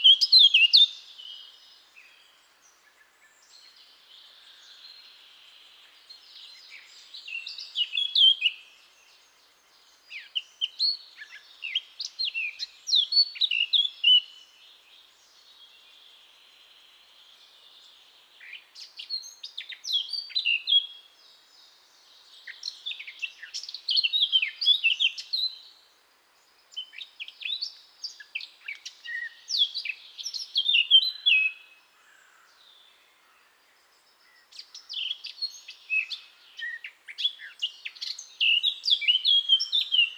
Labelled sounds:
Eurasian Blackcap (Sylvia atricapilla)
- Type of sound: song